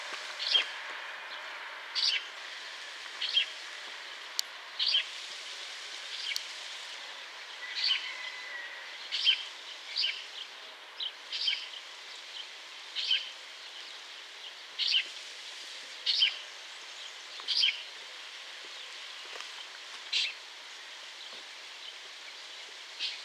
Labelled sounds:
Lesser Grey Shrike (Lanius minor)
- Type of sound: call
- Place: Poussan, Hérault, Occitanie, France
- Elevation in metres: 50
- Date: 2018-05-21 15:00